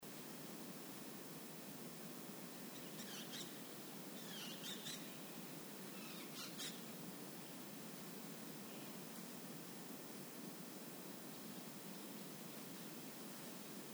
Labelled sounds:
Blossom-headed Parakeet (Psittacula roseata)
- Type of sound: song
- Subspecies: juneae
- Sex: female
- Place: near Saw (on road to Chauk), Myanmar
- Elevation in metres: 500
- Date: 2014-12-08 09:11